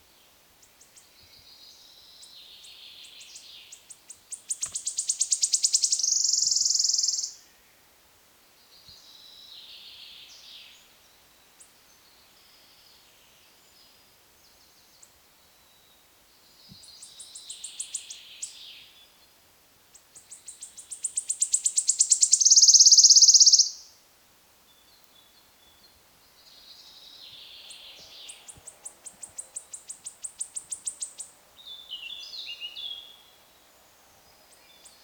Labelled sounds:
Wood Warbler (Phylloscopus sibilatrix)
- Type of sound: song
- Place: Viborg, Viborg Municipality, Central Denmark Region, Denmark
- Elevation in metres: 30
- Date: 2021-05-24 12:59